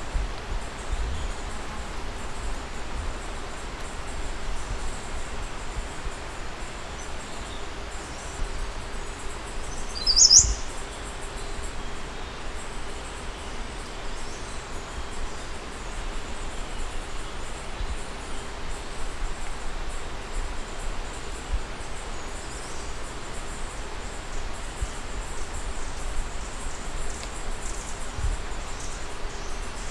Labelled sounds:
Cabanis's Wren (Cantorchilus modestus)
- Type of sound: call